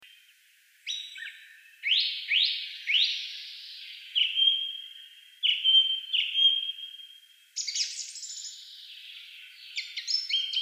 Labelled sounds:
Song Thrush (Turdus philomelos)
- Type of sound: song
- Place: Zielonka Forest Landscape Park (near Zielonka), Wielkopolskie Voivodeship, Poland
- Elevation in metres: 103
- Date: 2012-03-22